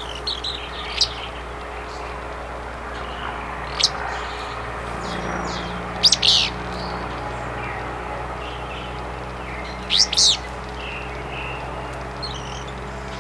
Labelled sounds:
Willow Flycatcher (Empidonax traillii)